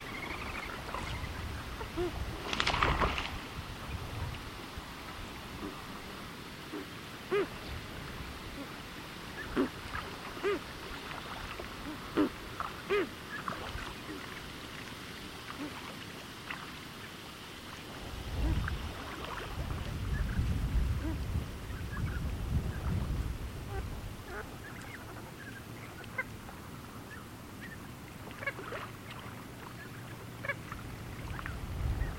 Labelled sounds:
Red-knobbed Coot (Fulica cristata)
- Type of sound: call
- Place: Port Alfred, Western District, Eastern Cape, South Africa
- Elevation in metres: 10
- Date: 2016-05-29 11:00
- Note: A number of coots calling while feeding on a small pan